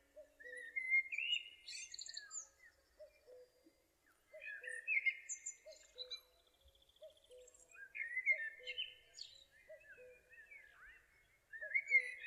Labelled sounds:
Common Blackbird (Turdus merula)
- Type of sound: dusk song